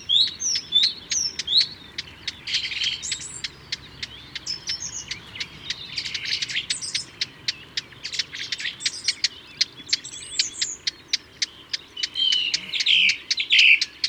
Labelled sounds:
Song Thrush (Turdus philomelos)
- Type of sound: song